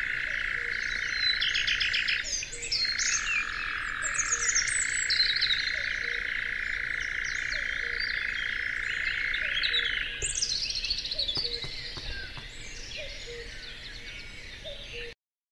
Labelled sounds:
European Nightjar (Caprimulgus europaeus)
- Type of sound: song